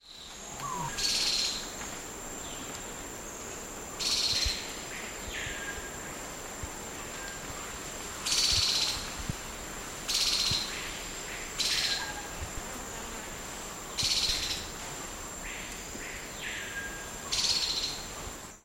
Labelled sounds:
Ferruginous-backed Antbird (Myrmoderus ferrugineus)
- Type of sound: call
- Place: Rio Grande forest reserve, Bolívar, Venezuela
- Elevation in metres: 160
- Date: 2014-03-01 00:00